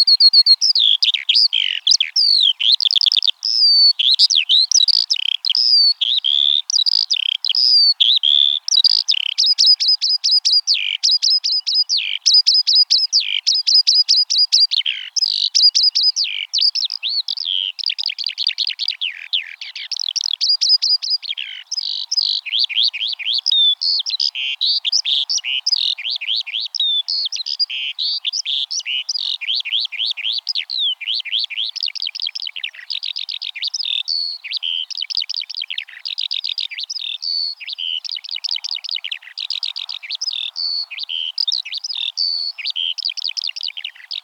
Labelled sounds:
Eurasian Skylark (Alauda arvensis)
- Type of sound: song